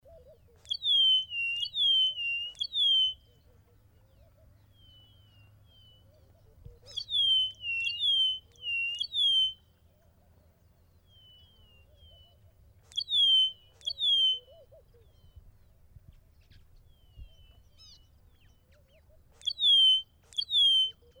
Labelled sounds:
Rosy-patched Bushshrike (Telophorus cruentus)
- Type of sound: duet, song
- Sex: female, male
- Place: Douda, Djibouti
- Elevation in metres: 10
- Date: 2015-12-13 06:30